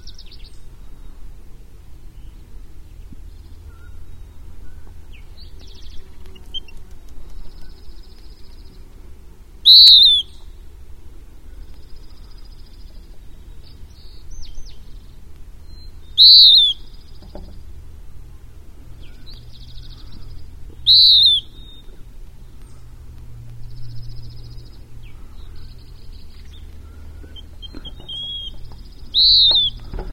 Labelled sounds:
Western Wood Pewee (Contopus sordidulus)
- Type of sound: call